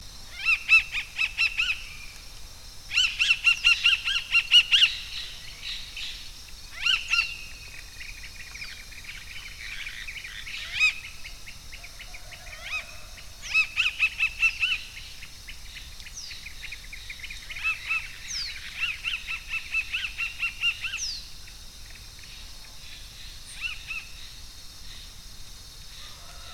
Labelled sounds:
Roadside Hawk (Rupornis magnirostris)
- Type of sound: call
- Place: Intervales National Park, Sao Paulo, Brazil
- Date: 2004-08-07 09:00
- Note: ID certainty 100%. (Archiv. tape 332 side B track 30 seq. A)